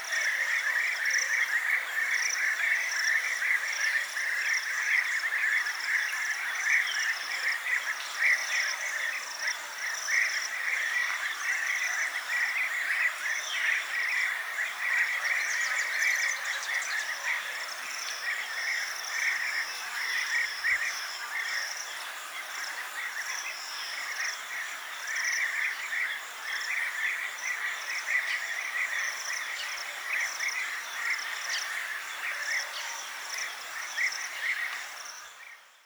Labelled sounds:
European Bee-eater (Merops apiaster)
- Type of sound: call